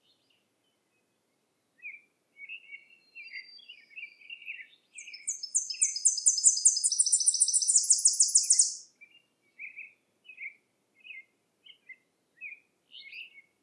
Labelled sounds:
Tennessee Warbler (Leiothlypis peregrina)
- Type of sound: song